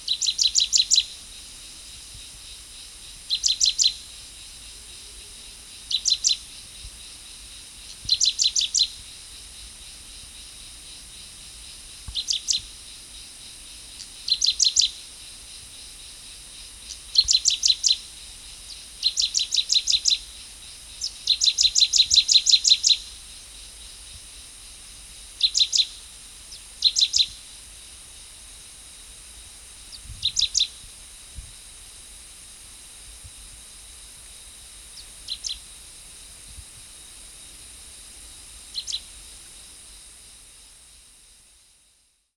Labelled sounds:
Rufescent Prinia (Prinia rufescens)
- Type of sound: song